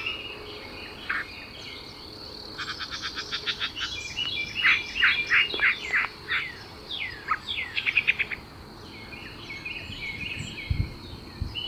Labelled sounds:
Yellow-breasted Chat (Icteria virens)